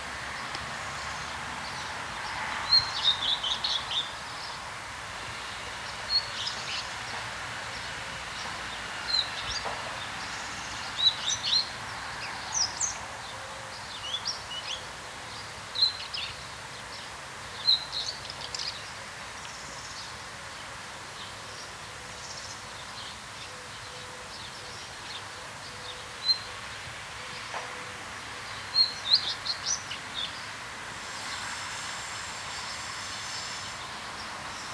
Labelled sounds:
Common Redstart (Phoenicurus phoenicurus)
- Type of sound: song